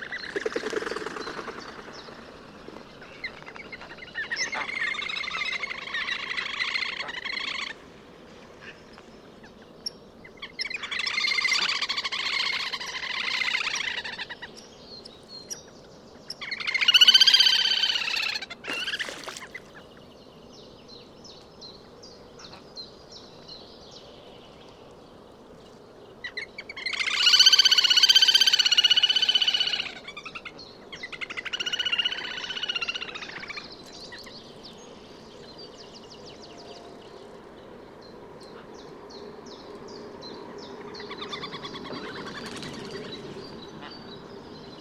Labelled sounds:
Little Grebe (Tachybaptus ruficollis)
- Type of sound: alarm call